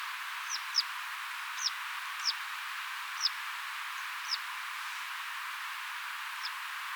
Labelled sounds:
Citrine Wagtail (Motacilla citreola)
- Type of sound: call
- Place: Baikal Ringing Station, Tankhoy, Irkutsk, Russian Federation
- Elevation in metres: 440
- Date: 2018-05-20 08:29